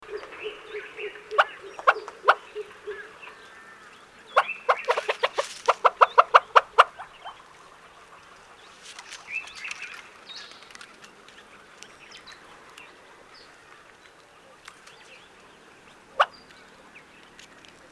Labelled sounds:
Northern Red-billed Hornbill (Tockus erythrorhynchus)
- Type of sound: call
- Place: Sof Omar, Ethiopia
- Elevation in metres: 1200
- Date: 2015-01-01 06:15
- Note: natural vocalization; calls from a single bird at close range, perched at eye-level in a tall tree in generally short, dense dry forest at the top of a steep slope